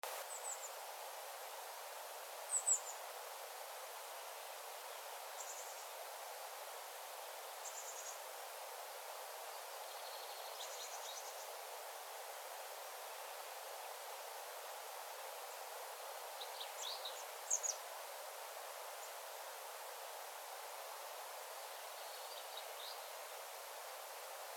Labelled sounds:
Marsh Tit (Poecile palustris)
- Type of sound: call
- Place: augsburg-siebentischwald-ehem. behringer hof, Germany
- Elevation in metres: 500
- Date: 2017-03-11 12:00